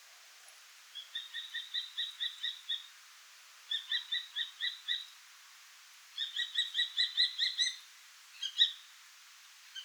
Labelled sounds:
Common Kestrel (Falco tinnunculus)
- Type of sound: alarm call, call, song
- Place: Gießen (near Hungen), Gießen, Hessen, Germany
- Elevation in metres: 140
- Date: 2019-11-30 12:00
- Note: sunny